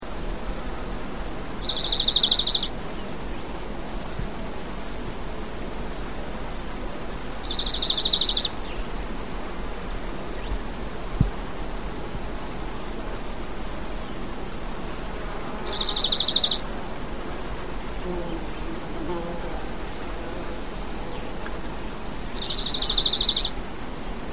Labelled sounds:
Band-tailed Seedeater (Catamenia analis)
- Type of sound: song
- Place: Along road down to the Río Khatu; near Inquisivi, La Paz, Bolivia
- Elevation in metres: 2050
- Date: 1994-02-01 9:45